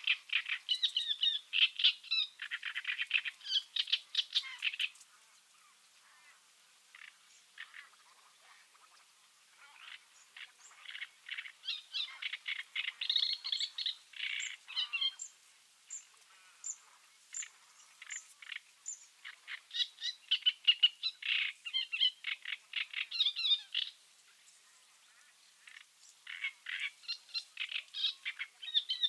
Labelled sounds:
Great Reed Warbler (Acrocephalus arundinaceus)
- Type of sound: song